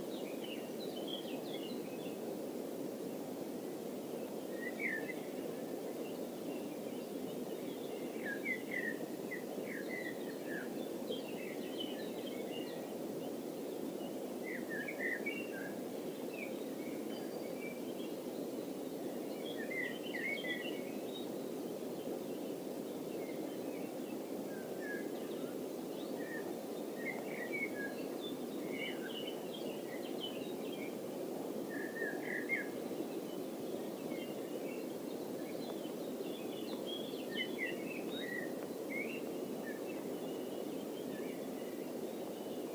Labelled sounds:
Common Blackbird (Turdus merula)
- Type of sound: song